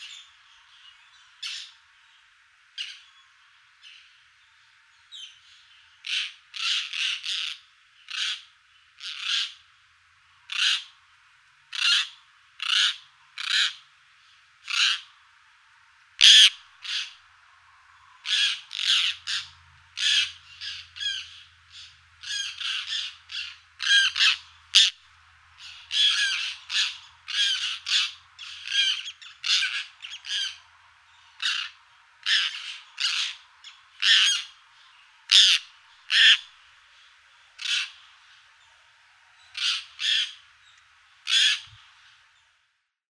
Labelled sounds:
Roseate Tern (Sterna dougallii)
- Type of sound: flight call